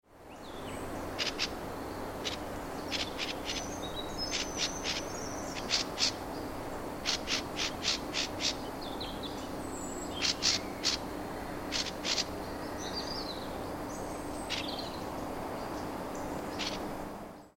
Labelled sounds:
Eurasian Reed Warbler (Acrocephalus scirpaceus)
- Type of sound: alarm call, call
- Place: Brañas de Laíño, Dodro, A Coruña, Galicia, Spain
- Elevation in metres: 0
- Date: 2021-09-15 09:00